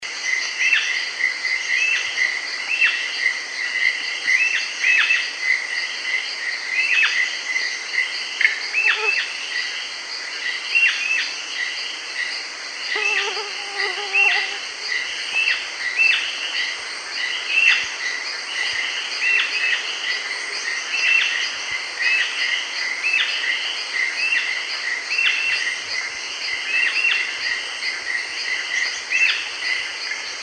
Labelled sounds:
Amazonian Royal Flycatcher (Onychorhynchus coronatus)
- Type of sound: call
- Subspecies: castelnaui
- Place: 10km southeast of Borba, AM, Brazil
- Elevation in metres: 20
- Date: 2006-02-08 15:50
- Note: A pair, both calling